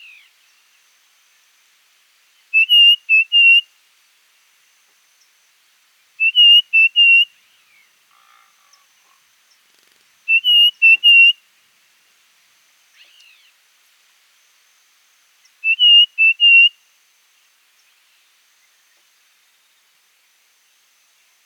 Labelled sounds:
Rufous-naped Lark (Mirafra africana)
- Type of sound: song